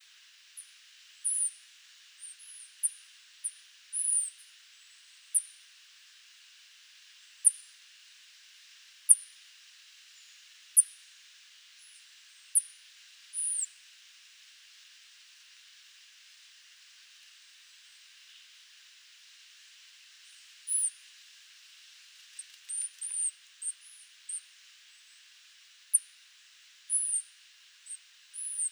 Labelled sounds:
Green-striped Brushfinch (Arremon virenticeps)
- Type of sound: song
- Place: Mex DF entrance Desierto de los Leones, Mexico
- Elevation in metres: 2900
- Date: 2023-07-05 08:09